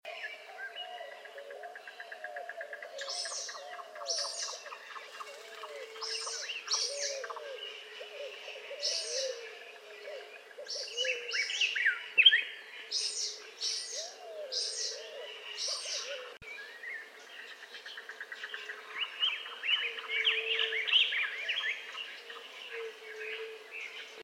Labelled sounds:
Yellow-billed Cuckoo (Coccyzus americanus)
- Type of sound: call
- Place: Cañón Cieneguilla, Alamos, Sonora, MX, Mexico
- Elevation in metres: 400
- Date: 2019-07-25 07:53
- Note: not seen; one long call followed by an even fainter short call from another bird; interval shortened at 0:17 for another very distant call; a.k.a. C. a. occidentalis